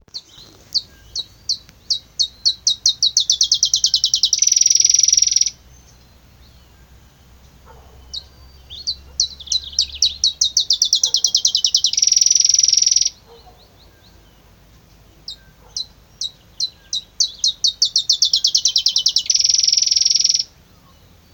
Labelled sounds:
Knysna Warbler (Bradypterus sylvaticus)
- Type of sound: song
- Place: Durban Metro (near Berea), Durban Metro, KwaZulu-Natal, South Africa
- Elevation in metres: 100
- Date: 2017-08-20 09:00
- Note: Bird heard and recorded. Playback used to see the bird. Birds was observed singing less than a metre from the ground in a thick tangle of lianas. Surrounding vegetation is Northern Coastal Forest, but the bird was observed in the dense vegetation of a forest gap. The bird was an adult. Overall colour was pale brown. Wings were noticeably short and the tail was relatively short and rounded. The undertail coverts were barred